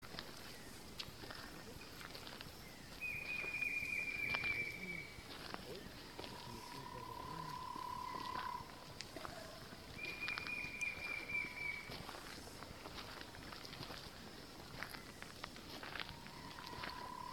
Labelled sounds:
White-breasted Tapaculo (Eleoscytalopus indigoticus)
- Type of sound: song
- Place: Afonso Cláudio, Afonso Cláudio, Espírito Santo, Brazil
- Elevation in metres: 950
- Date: 2014-11-29 16:00